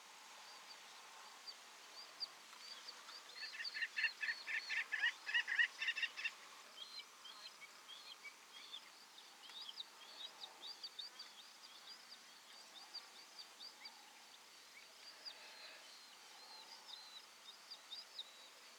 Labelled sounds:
Gull-billed Tern (Gelochelidon nilotica)
- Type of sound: call
- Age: adult, juvenile
- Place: Área Metropolitana de Sevilla (near Isla Mayor), Sevilla, Andalucía, Spain
- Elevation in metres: 0
- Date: 2018-08-02 10:39